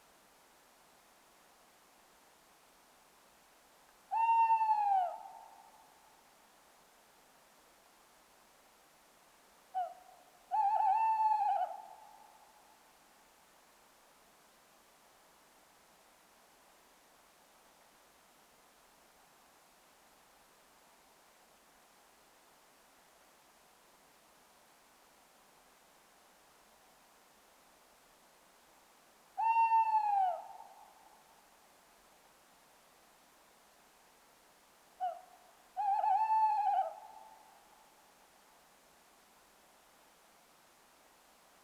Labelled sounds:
Tawny Owl (Strix aluco)
- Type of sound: song